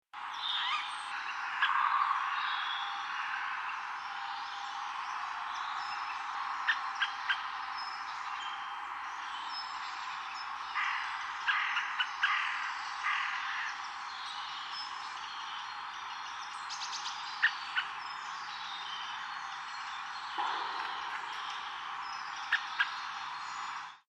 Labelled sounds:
Middle Spotted Woodpecker (Dendrocoptes medius)
- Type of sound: call
- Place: Heilig Geestgoedbos, Munte, Oost-Vlaanderen, Belgium
- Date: 2008-02-24 10:50